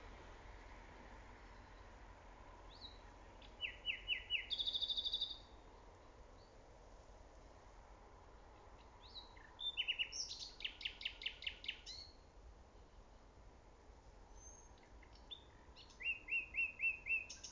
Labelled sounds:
Common Nightingale (Luscinia megarhynchos)
- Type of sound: song
- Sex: male
- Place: Härlövs ängar, Kristianstad, Skåne län, Sweden
- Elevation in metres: 0
- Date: 2020-05-23 23:50